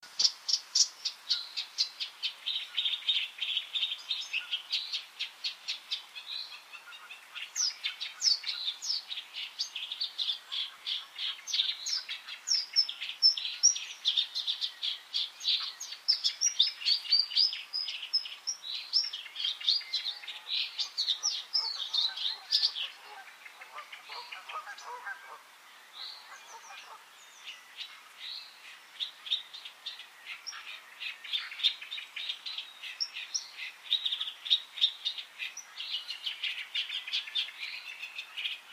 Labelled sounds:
Eurasian Reed Warbler (Acrocephalus scirpaceus)
- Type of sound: song
- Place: Wycombe District, Buckinghamshire, England, United Kingdom
- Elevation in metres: 30
- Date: 2014-05-19 19:30